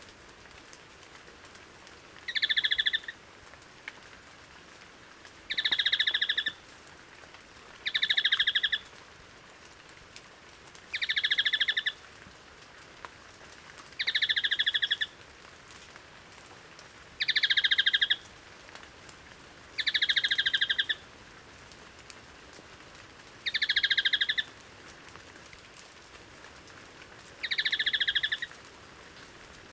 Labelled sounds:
Chusquea Tapaculo (Scytalopus parkeri)
- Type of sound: call